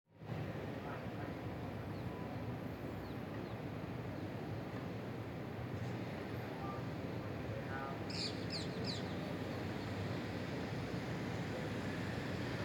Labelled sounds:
Rose-ringed Parakeet (Psittacula krameri)
- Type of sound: flight call
- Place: Lgt Vittoria/Ortigara (near Roma), Città metropolitana di Roma Capitale, Lazio, Italy
- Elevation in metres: 10
- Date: 2024-02-16 10:25